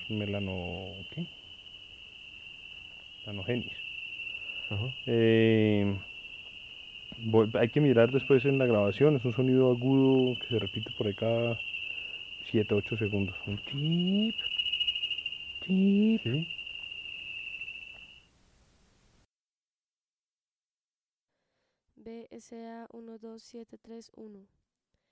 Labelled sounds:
Santa Marta Mountain Tanager (Anisognathus melanogenys)
- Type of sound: song